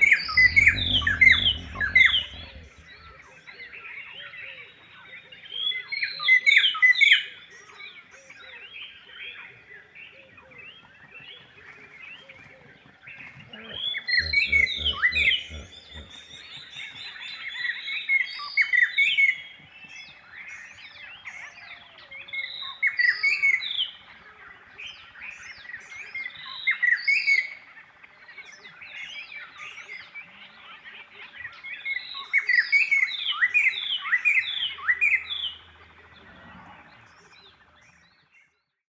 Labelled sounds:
White-browed Robin-Chat (Cossypha heuglini)
- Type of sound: song